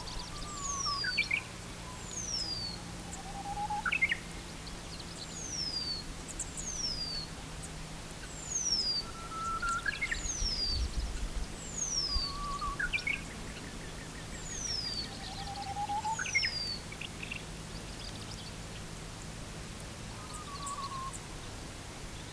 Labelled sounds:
Chinese Penduline Tit (Remiz consobrinus)